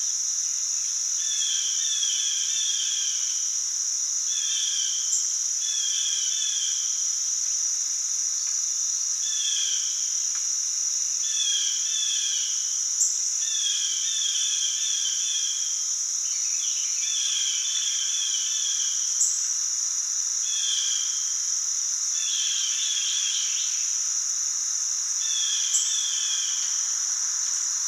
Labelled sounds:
Blue Jay (Cyanocitta cristata)